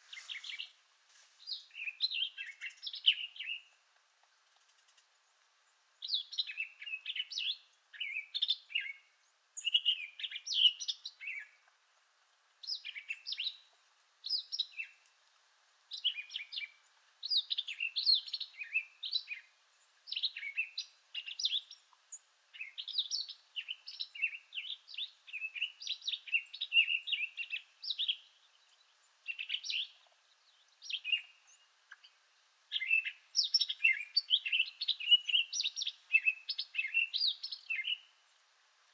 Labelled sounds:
Townsend's Solitaire (Myadestes townsendi)